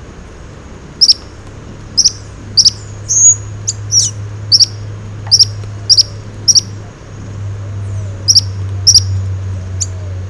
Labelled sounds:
Scaly-breasted Hummingbird (Phaeochroa cuvierii)
- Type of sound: song